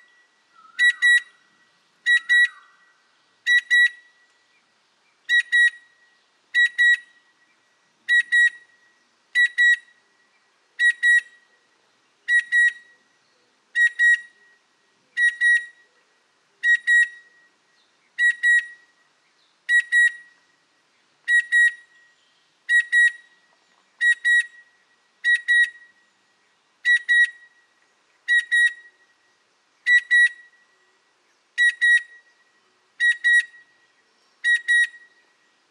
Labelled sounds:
Chestnut-winged Cuckoo (Clamator coromandus)